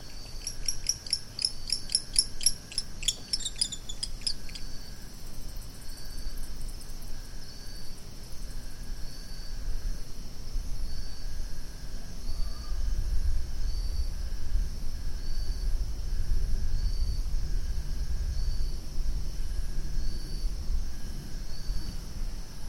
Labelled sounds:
American Barn Owl (Tyto furcata)
- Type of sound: call
- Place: Fazenda San Francisco, Miranda, Mato Grosso do Sul, Brazil
- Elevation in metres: 120
- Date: 2015-06-18 05:00
- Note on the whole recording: About 1.5 seconds of the recording were cut out just before the first shriek at about 23 seconds. A pair of American Barn Owls were calling at first light on the buildings of Fazenda Sao Francisco. The initial "tik-tik-tik" calls also came from one of the owls